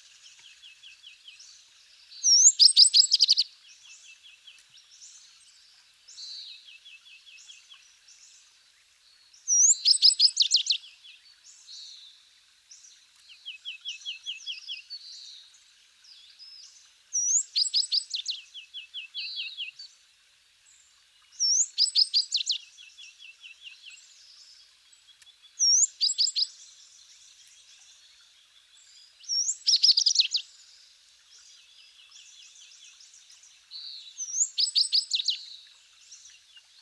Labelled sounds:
Oaxaca Sparrow (Aimophila notosticta)
- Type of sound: song